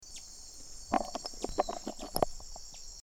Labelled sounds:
Black-throated Mango (Anthracothorax nigricollis)
- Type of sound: flight call
- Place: Água Clara, Mato Grosso do Sul, Brazil
- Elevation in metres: 320
- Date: 2013-01-31 06:30